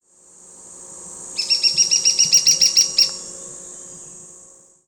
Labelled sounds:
Lesser Spotted Woodpecker (Dryobates minor)
- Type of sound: song
- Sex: male
- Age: adult
- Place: Lauria, Provincia di Potenza, Basilicata, Italy
- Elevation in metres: 900
- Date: 2020-07-23 09:18
- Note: On a secondary branch, on top of an oak tree